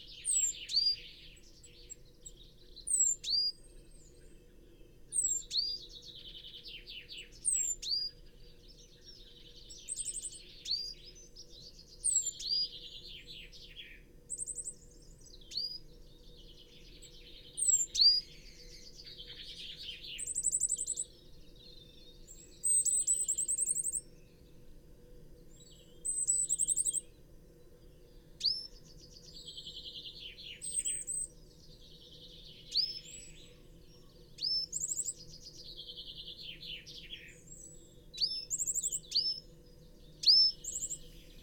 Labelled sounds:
Coal Tit (Periparus ater)